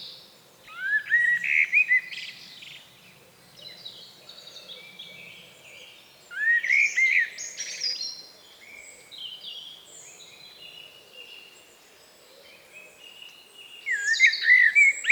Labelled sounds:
Common Blackbird (Turdus merula)
- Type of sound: song